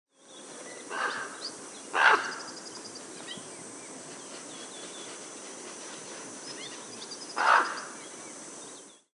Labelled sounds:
White-necked Raven (Corvus albicollis)
- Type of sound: call
- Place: Plains around Chelinda, Nyika NP, Malawi
- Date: 2017-12-10 15:00